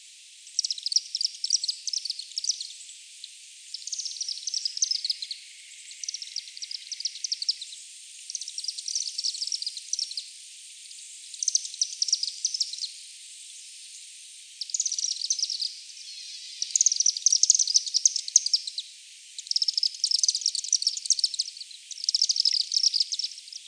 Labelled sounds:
Chimney Swift (Chaetura pelagica)
- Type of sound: flight call
- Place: Palmetto State Park, Gonzales, Texas, United States
- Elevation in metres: 100
- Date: 2012-08-05 19:32
- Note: High pass filtered below 2.5K Cut out some background noise